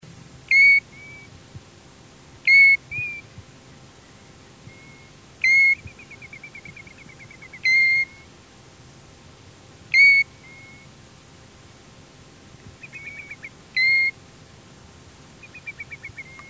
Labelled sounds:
European Golden Plover (Pluvialis apricaria)
- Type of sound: call, song
- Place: Finland Ounastunturi, Finland
- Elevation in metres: 600
- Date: 1982-07-06